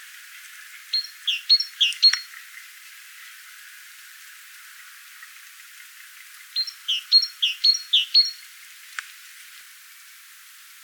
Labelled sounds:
Great Tit (Parus major)
- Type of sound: song